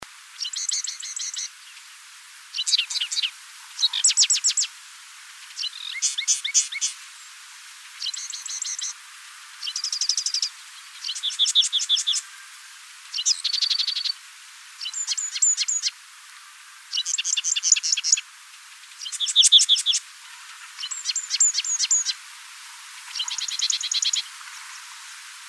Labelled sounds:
Grass Wren (Cistothorus platensis)
- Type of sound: song
- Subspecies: platensis
- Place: Pampa de Achala, Cordoba, Argentina
- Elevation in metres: 2120
- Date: 2006-12-17 10:17